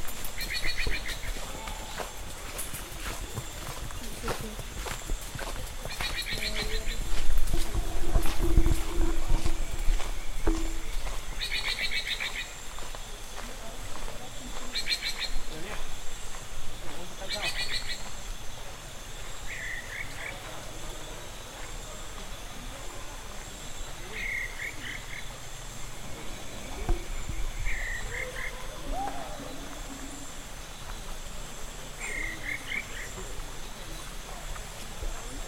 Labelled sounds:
Pale-breasted Thrush (Turdus leucomelas)